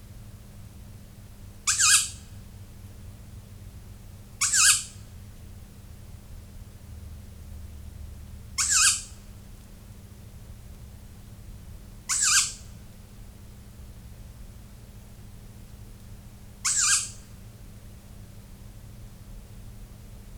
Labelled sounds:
Tawny Owl (Strix aluco)
- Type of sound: begging call